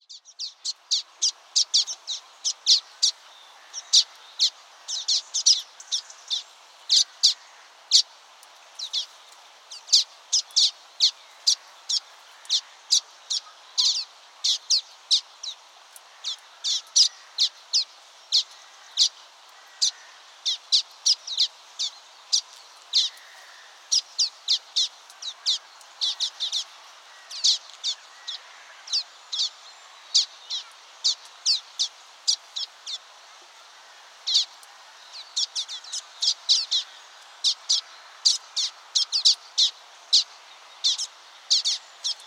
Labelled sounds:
Common Waxbill (Estrilda astrild)
- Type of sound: call
- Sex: female, male
- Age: adult, juvenile
- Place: Sisalde, Ames, A Coruña, Galicia, Spain
- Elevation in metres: 30
- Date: 2023-10-05 17:30
- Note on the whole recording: Calls of a flock on a riverbank